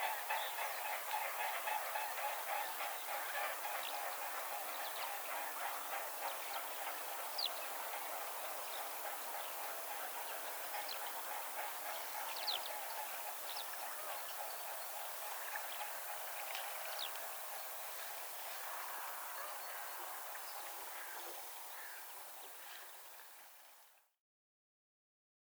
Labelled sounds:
Mute Swan (Cygnus olor)
- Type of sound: flight call